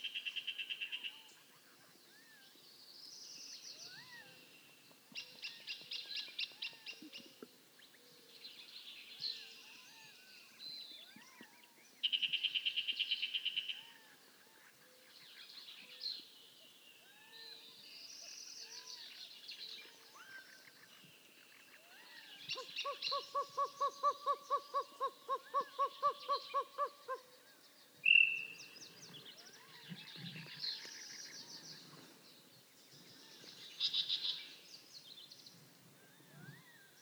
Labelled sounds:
Greater Roadrunner (Geococcyx californianus)
- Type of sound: song